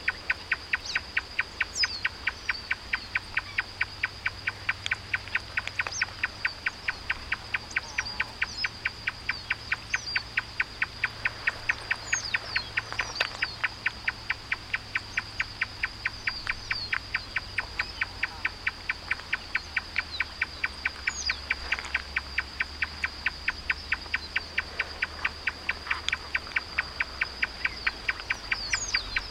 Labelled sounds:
Marsh Tapaculo (Scytalopus iraiensis)
- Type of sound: song